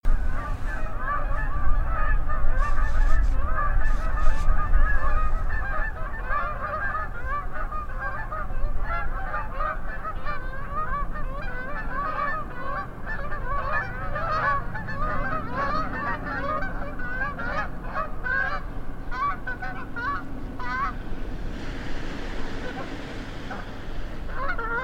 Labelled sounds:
Canada Goose (Branta canadensis)
- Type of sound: call
- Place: Oscawana, Croton, New York, United States
- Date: 2016-03-11 18:30
- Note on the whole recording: Flock flying over and landing, then some calls from birds in the water